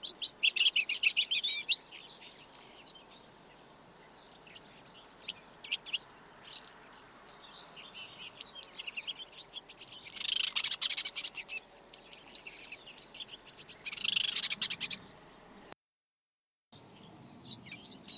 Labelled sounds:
Red-backed Shrike (Lanius collurio)